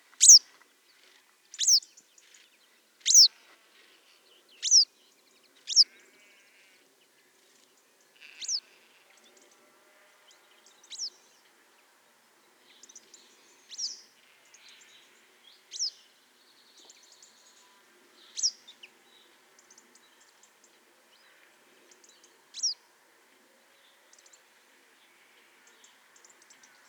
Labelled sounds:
Western Yellow Wagtail (Motacilla flava)
- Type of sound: flight call
- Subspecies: flavissima
- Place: Genêts, Manche, Normandie, France
- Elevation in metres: 0
- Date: 2019-08-25 07:30